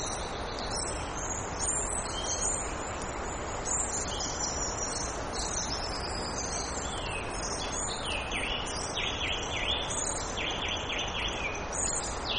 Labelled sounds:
Ochre-breasted Tanager (Chlorothraupis stolzmanni)